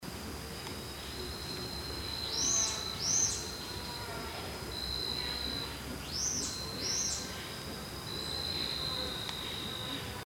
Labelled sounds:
Brown-capped Vireo (Vireo leucophrys)
- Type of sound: call
- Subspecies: mirandae
- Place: Magdalena: San Lorenzo ridge, Sierra Nevada de Santa Marta, Colombia
- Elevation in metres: 1950
- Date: 2007-02-02 17:25
- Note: Humid forest. Krabbe (2008) cut 2. Tape reference: B 483-484